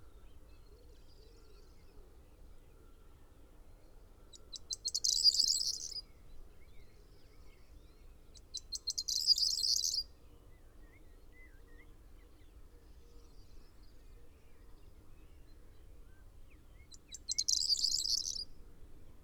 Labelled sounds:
Corn Bunting (Emberiza calandra)
- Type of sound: song